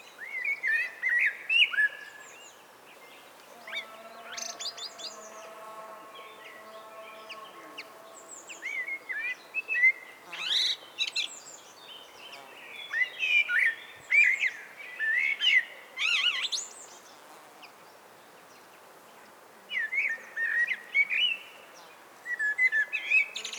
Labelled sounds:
Common Blackbird (Turdus merula)
- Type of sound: song